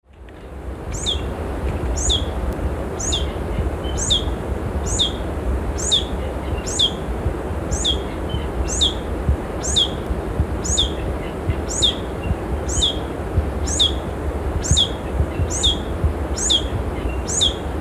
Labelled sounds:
Hooded Mountain Tanager (Buthraupis montana)
- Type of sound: dawn song
- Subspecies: cucullata
- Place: Napo: 4.5 km below Oyacachi, Ecuador
- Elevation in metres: 3350
- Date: 1996-01-11 06:05